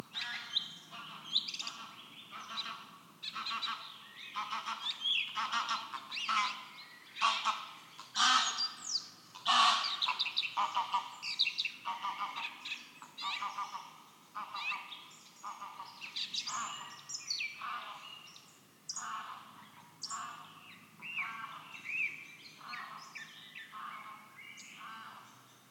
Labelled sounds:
Greylag Goose (Anser anser)
- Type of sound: flight call
- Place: Gmina Urszulin (near Wólka Wytycka), Włodawa County, Lublin Voivodeship, Poland
- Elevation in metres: 170
- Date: 2024-03-20 18:30